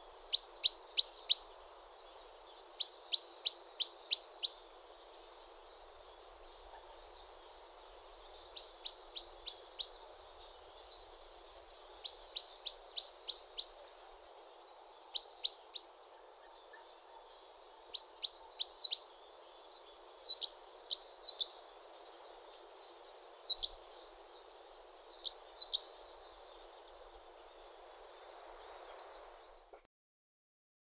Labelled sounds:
Coal Tit (Periparus ater)